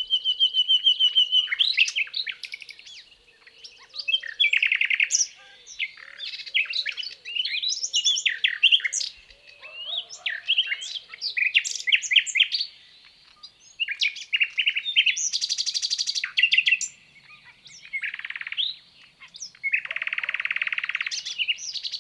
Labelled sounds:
Common Nightingale (Luscinia megarhynchos)
- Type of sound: song